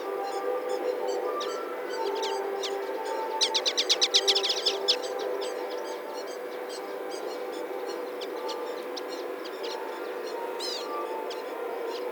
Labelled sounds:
Crimson-rumped Waxbill (Estrilda rhodopyga)
- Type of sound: call